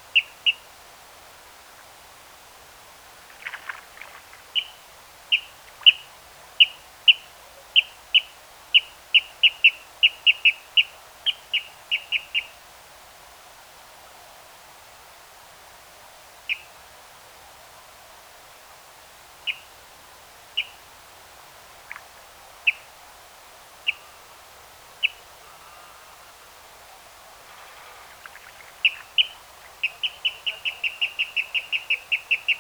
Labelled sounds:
Water Rail (Rallus aquaticus)
- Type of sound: song